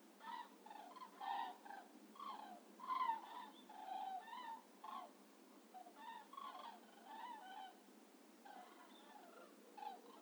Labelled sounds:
Common Crane (Grus grus)
- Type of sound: flight call